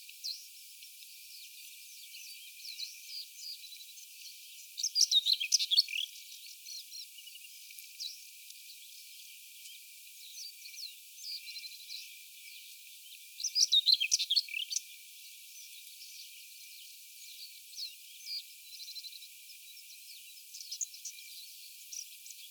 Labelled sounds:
Common Whitethroat (Curruca communis)
- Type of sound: song